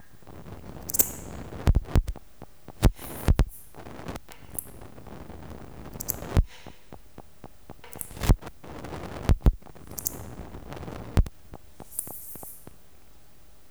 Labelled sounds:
Perez's Saddle Bush-cricke (Parasteropleurus perezii)
- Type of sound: calling song
- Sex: male
- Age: adult
- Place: Valencia, Playa de la Dehesas s.Valencia, Spain
- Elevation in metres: 10
- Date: 1980-09-27
- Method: studio recording
- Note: Filename: urpe8003_125.wav; light: position-detection lamp; tape no.: R80-6; lauter und leiser Gesang